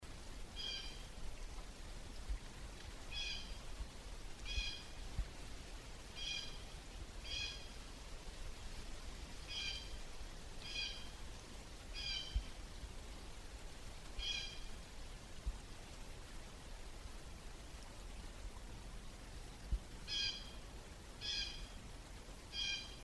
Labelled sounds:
Blue Jay (Cyanocitta cristata)
- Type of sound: call
- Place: Raven Run, Fayette County, Kentucky, United States
- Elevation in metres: 280
- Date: 2015-05-22 10:30